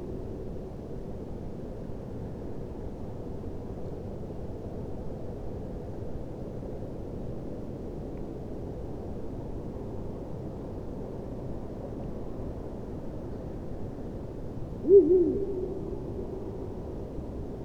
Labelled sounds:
Ural Owl (Strix uralensis)
- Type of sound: song